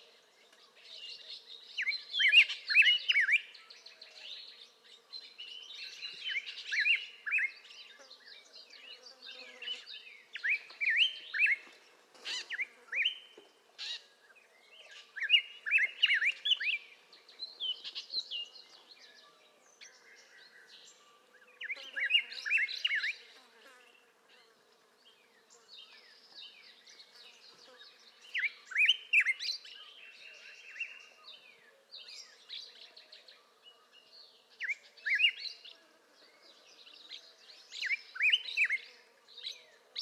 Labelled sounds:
Streak-backed Oriole (Icterus pustulatus)